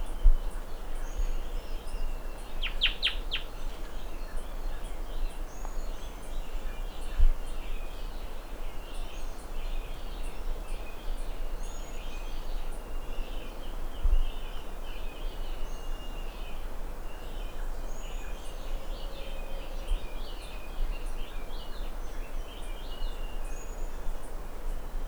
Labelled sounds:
Rufous-breasted Antpitta (Grallaricula leymebambae)
- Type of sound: Call +subsong + alarm call